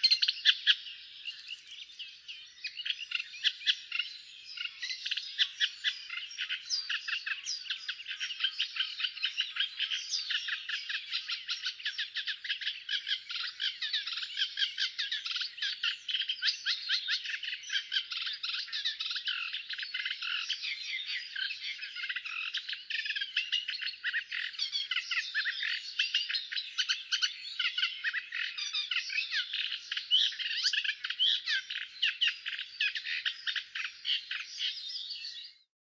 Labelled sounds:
Eurasian Reed Warbler (Acrocephalus scirpaceus)
- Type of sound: song